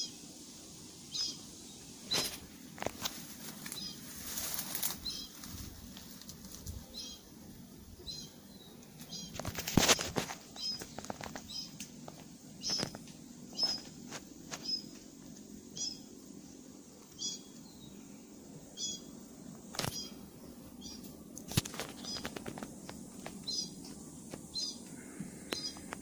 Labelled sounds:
Glossy Black Cockatoo (Calyptorhynchus lathami)
- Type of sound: begging call